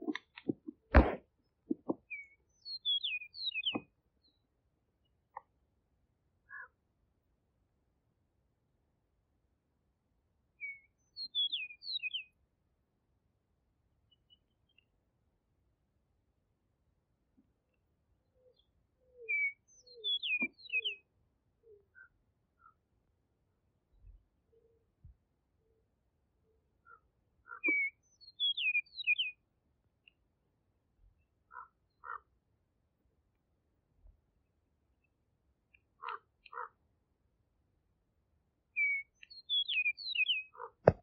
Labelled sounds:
Eastern Meadowlark (Sturnella magna)
- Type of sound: song
- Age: adult
- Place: Seligman, Yavapai County, Arizona, United States
- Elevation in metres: 1700
- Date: 2021-04-03 05:30